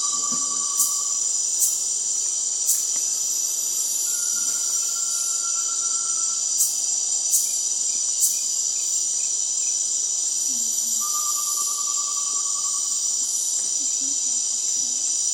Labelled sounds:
Amazonian Pygmy Owl (Glaucidium hardyi)